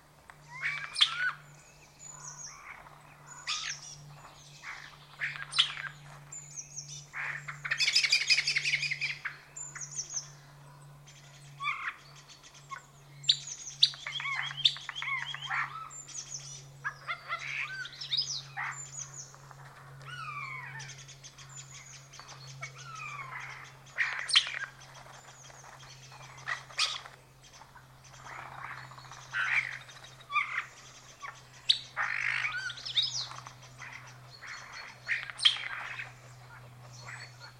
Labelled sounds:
Common Starling (Sturnus vulgaris)
- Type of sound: song